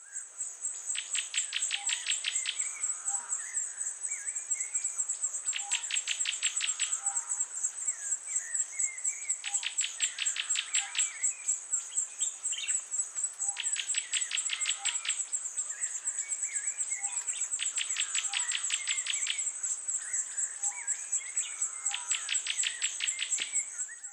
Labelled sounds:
Grey-backed Camaroptera (Camaroptera brevicaudata)
- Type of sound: song
- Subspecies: brevicaudata
- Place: Mpak, Ziguinchor, Casamance, Senegal
- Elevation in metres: 30
- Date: 2019-07-06 08:15